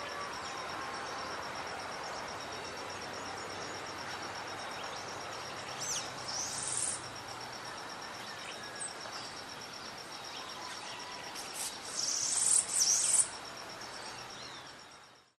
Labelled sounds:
Bananaquit (Coereba flaveola)
- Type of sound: song